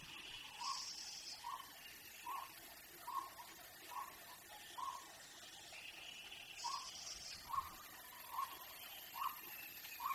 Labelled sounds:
Chestnut-rumped Babbler (Stachyris maculata)
- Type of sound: call, song
- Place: Way Kambas NP, Lampung, Sumatra, Indonesia
- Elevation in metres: 30
- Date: 2015-03-05 08:00